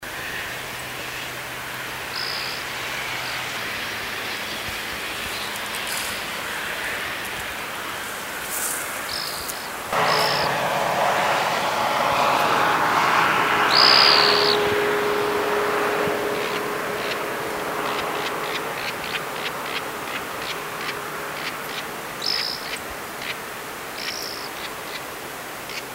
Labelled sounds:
Yellow-billed Tit-Tyrant (Anairetes flavirostris)
- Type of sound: call, song
- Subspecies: flavirostris
- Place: Molle Punco, Jujuy, Argentina
- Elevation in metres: 2200
- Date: 2009-03-10